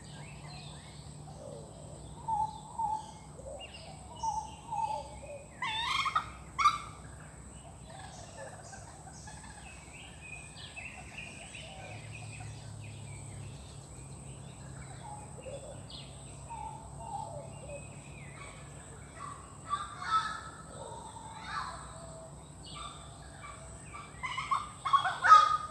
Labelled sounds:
Orange-footed Scrubfowl (Megapodius reinwardt)
- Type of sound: call